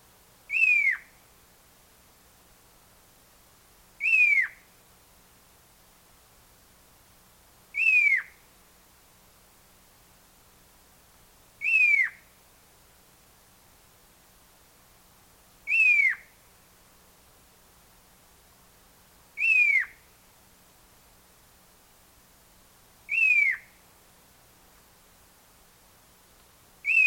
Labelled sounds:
Ocellated Tapaculo (Acropternis orthonyx)